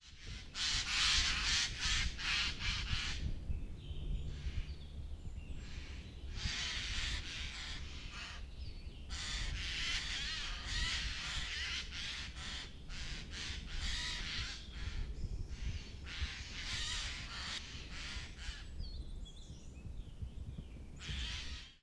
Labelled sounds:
Eurasian Jay (Garrulus glandarius)
- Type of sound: alarm call, call
- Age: adult
- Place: Arrondissement de Bonneville (near Cordon), Haute-Savoie, Auvergne-Rhône-Alpes, France
- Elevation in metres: 900
- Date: 2024-03-15 10:00